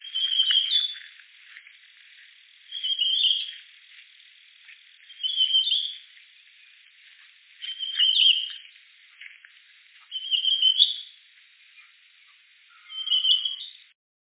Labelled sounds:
Glossy-black Thrush (Turdus serranus)
- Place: Cabañas San Isidro, Cosanga, Quijos, Napo, Ecuador
- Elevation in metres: 2100
- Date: 2021-09-28 07:30